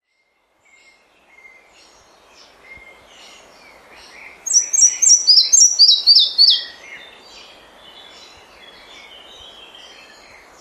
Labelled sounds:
Red-breasted Flycatcher (Ficedula parva)
- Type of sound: song
- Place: Lagodekhi, Kakheti, Georgia
- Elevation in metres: 550
- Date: 2016-05-26 10:00
- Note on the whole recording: Audacity (Noise reduction + Normalisation)